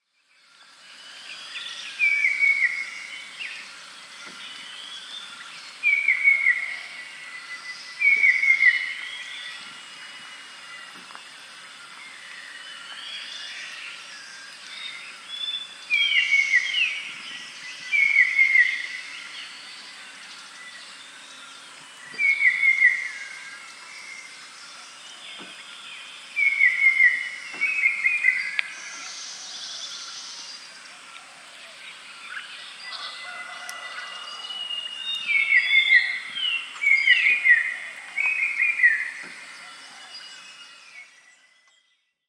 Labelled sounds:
Banded Bay Cuckoo (Cacomantis sonneratii)
- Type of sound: song
- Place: Doi Pha Hom Pok National Park, Fang, Chiang Mai, Thailand
- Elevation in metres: 1700
- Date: 2016-03-03 09:30